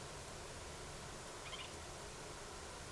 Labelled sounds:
Common Moorhen (Gallinula chloropus)
- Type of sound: nocturnal flight call
- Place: la Ville Allio Plourhan, Côtes-d'Armor, Bretagne, France
- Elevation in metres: 80
- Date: 2020-11-07 04:30
- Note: Hello I have no idea for this flight call What do you think thank you